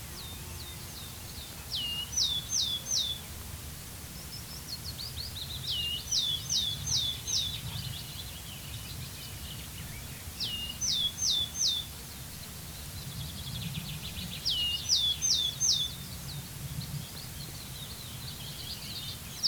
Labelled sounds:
Willow Tit (Poecile montanus)
- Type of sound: song